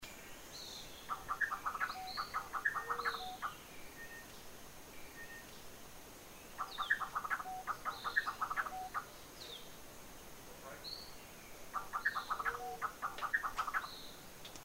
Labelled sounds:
Song Wren (Cyphorhinus phaeocephalus)
- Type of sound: song
- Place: Torti, San Francisco Nature Reserve, Panama
- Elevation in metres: 320
- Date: 2008-03-09 10:30